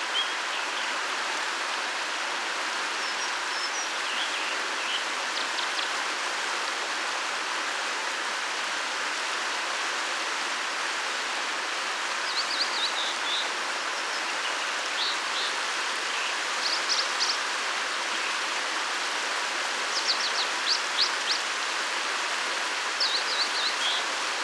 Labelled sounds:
Brown Dipper (Cinclus pallasii)
- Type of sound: song